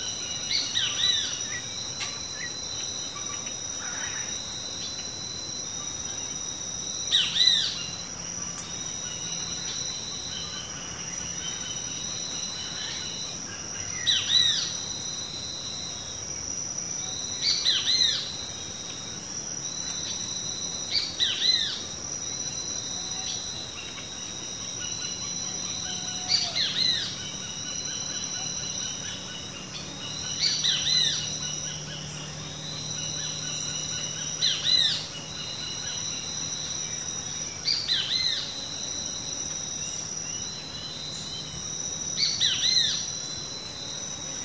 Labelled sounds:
Roadside Hawk (Rupornis magnirostris)
- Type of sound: ? call
- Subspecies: magnirostris
- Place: Paragominas, PA, Brazil, Bacia
- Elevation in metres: 152
- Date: 2010-09-13 06:34